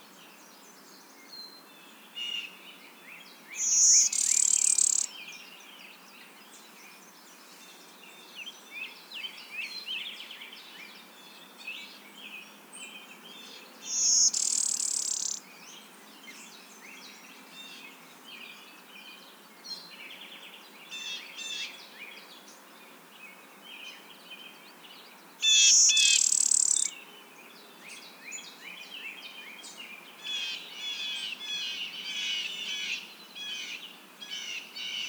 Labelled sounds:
Blue-winged Warbler (Vermivora cyanoptera)
- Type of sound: song